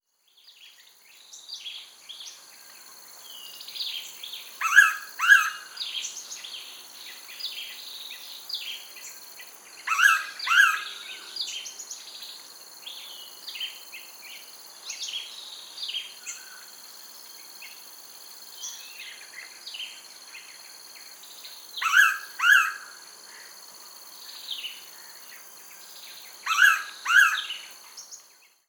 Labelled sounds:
Mangrove Pitta (Pitta megarhyncha)
- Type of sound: song
- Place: Sungai Melayu (near Danga Bay), Johor, Malaysia
- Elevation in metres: 0
- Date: 2023-12-17 08:30